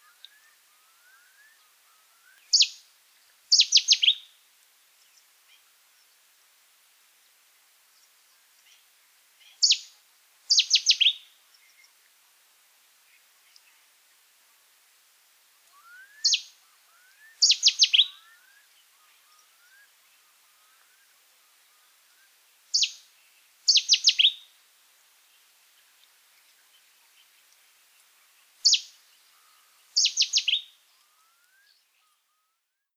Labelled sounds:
Cetti's Warbler (Cettia cetti)
- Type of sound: song